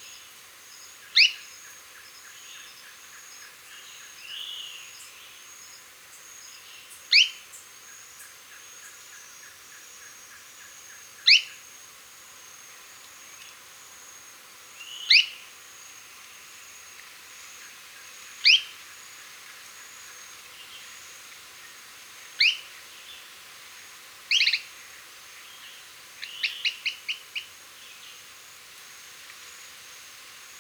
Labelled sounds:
Stripe-necked Tody-Tyrant (Hemitriccus striaticollis)
- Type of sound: song